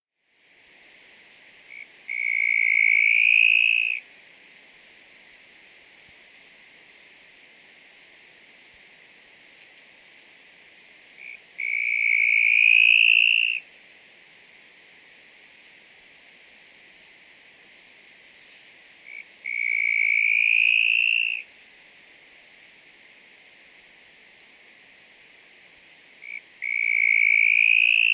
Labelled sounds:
Stripe-headed Antpitta (Grallaria andicolus)
- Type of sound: song
- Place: Llanganuco lake area, Ancash, Peru
- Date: 2008-07-24 06:30
- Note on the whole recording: ID certainty 100%. (Archiv. tape 531 side A track 90 seq. A)